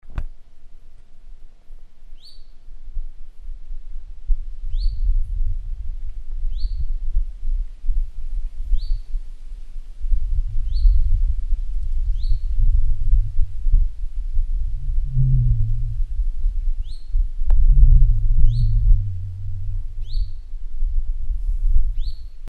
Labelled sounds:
Yellow-olive Flatbill (Tolmomyias sulphurescens)
- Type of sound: call
- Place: Florida, Santa Cruz, Bolivia
- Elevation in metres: 900
- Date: 2013-07-25 12:28